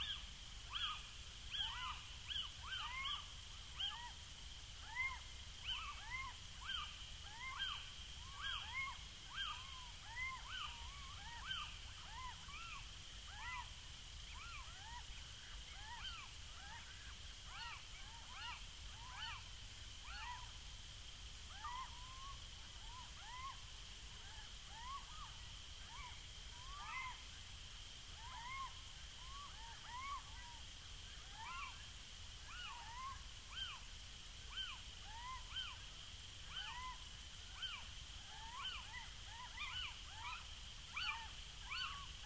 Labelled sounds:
Little Owl (Athene noctua)